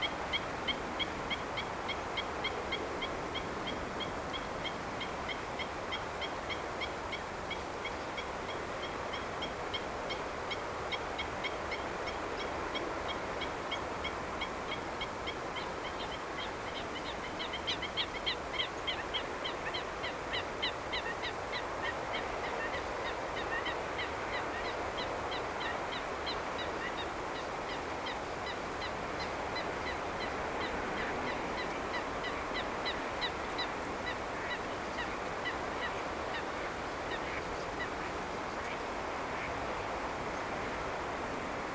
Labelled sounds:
Black-winged Stilt (Himantopus himantopus)
- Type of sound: nocturnal flight call